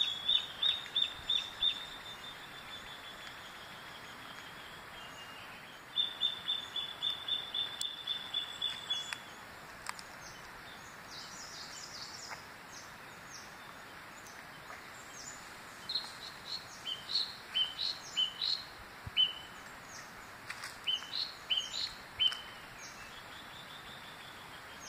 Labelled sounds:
Himalayan Cutia (Cutia nipalensis)
- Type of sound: call